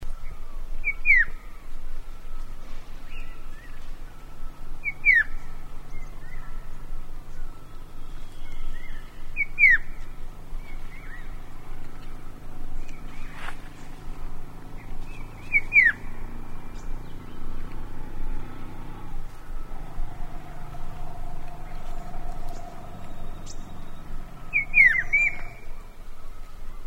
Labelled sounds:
Black-headed Shrike-babbler (Pteruthius rufiventer)
- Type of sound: song
- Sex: male
- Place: Bombdila Pass, Arunachal Pradesh, India
- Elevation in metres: 2300
- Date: 2011-04-13 11:00